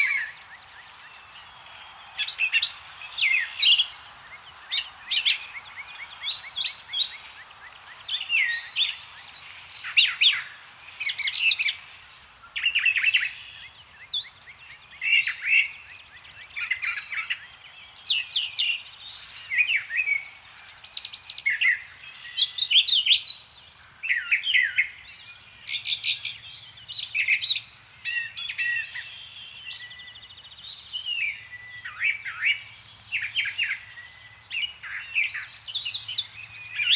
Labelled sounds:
Brown Thrasher (Toxostoma rufum)
- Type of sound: song